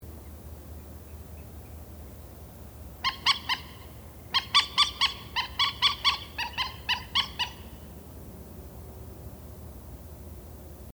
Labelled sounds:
Common Moorhen (Gallinula chloropus)
- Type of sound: call, flight call, nocturnal flight call
- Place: Driel, Ausemsstraat (near Driel), Overbetuwe, Gelderland, Netherlands
- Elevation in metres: 10
- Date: 2020-05-05 02:15